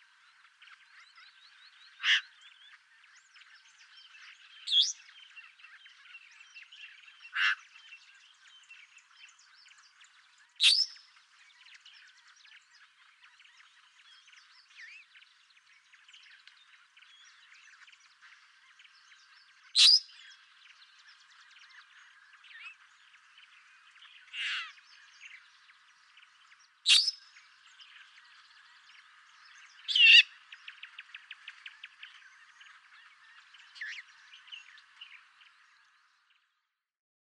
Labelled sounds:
Red-bellied Parrot (Poicephalus rufiventris)
- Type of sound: call